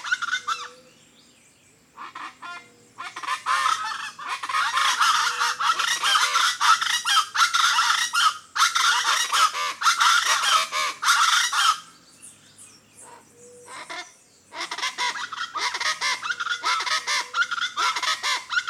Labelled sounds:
Rufous-vented Chachalaca (Ortalis ruficauda)
- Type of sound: call